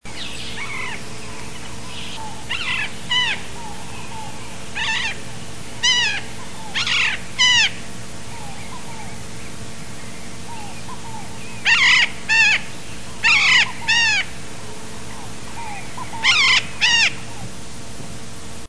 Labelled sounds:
Blue-winged Macaw (Primolius maracana)
- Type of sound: flight call
- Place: RPPN - Fazenda Olho d'Água do Urucu, Parambu, State of Ceará, Brazil
- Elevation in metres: 500
- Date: 2006-03-18 06:40